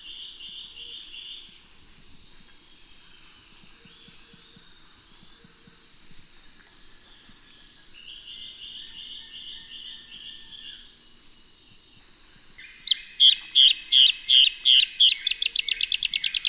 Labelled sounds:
Striated Antbird (Drymophila devillei)
- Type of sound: song